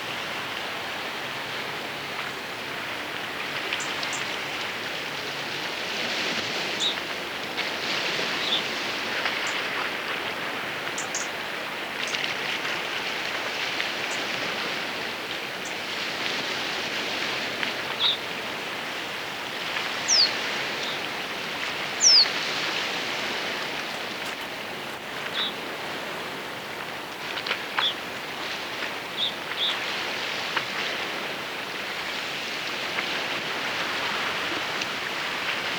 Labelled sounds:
Common Reed Bunting (Emberiza schoeniclus)
- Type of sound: call